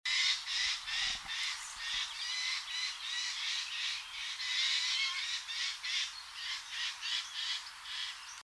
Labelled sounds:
Eurasian Jay (Garrulus glandarius)
- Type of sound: call
- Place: Gemeinde Walchsee (near Walchsee), Kufstein, Tirol, Austria
- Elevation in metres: 650
- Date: 2017-06-16 10:00